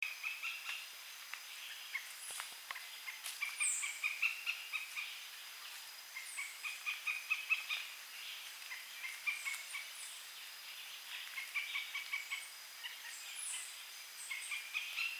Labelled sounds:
White-chinned Thrush (Turdus aurantius)
- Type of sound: call, song
- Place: Portland Parish, Jamaica
- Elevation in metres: 220
- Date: 2017-03-17 09:30